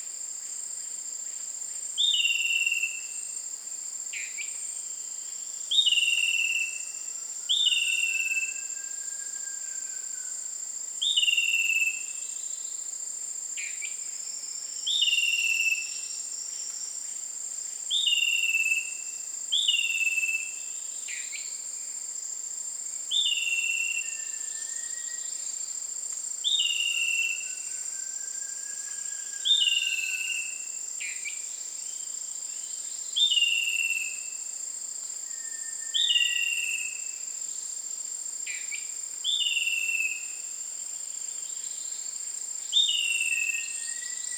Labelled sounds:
White-breasted Wood Wren (Henicorhina leucosticta)
- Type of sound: song